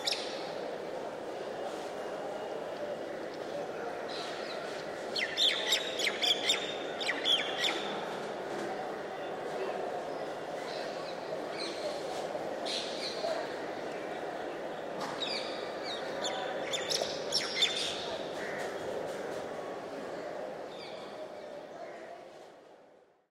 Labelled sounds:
Common Myna (Acridotheres tristis)
- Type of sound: song